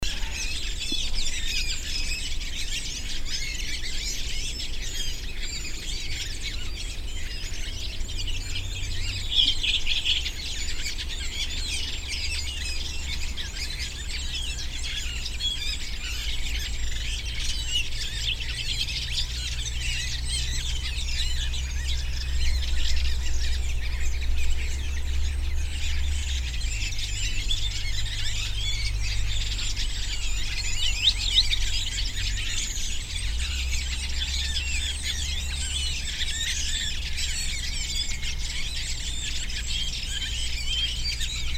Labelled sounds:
Redwing (Turdus iliacus)
- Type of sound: call
- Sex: female, male
- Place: Dervaig, Argyll and Bute, Scotland, United Kingdom
- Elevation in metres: 0
- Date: 2013-04-15 18:50
- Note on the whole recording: Redwing flocking calls ... parabolic reflector ... not filtered